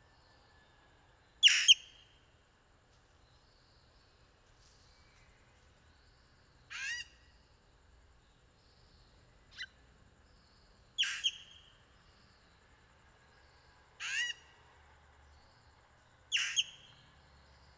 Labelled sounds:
Mexican Cacique (Cassiculus melanicterus)
- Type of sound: call